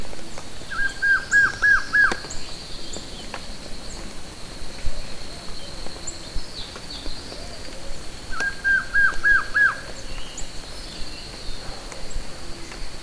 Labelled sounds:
Masked Trogon (Trogon personatus)
- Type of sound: song
- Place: Apa-Apa, La Paz, BO, Bolivia
- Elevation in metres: 2400
- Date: 2005-12-05 08:34
- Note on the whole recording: track T546. Habitat: Cloudforest. Weather: Drizzling. Perch height: 12m. Distance to observer: 20m. Id-ed by: Voice+Sight. Sex of main vocalizer: M. Number vocalizing: 1